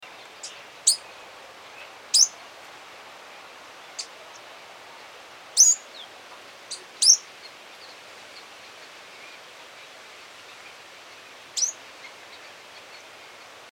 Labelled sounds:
Cetti's Warbler (Cettia cetti)
- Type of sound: alarm call
- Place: S'Albufera NP, Mallorca, Spain
- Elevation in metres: 0
- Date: 2019-08-10